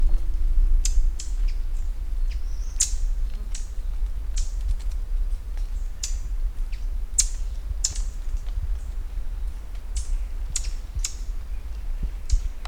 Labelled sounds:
Yellow-backed Tanager (Hemithraupis flavicollis)
- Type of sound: call
- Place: Marliéria, Minas Gerais, Brazil
- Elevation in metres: 550
- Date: 2016-07-30 11:00